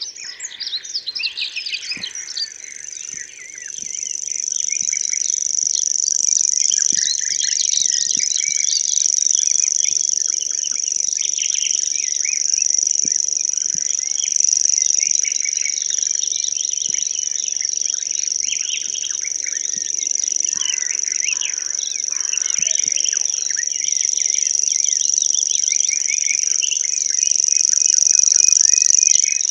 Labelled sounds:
Common Grasshopper Warbler (Locustella naevia)
- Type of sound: song
- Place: Moisson, Yvelines, Île-de-France, France
- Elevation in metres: 30
- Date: 2018-05-01 08:00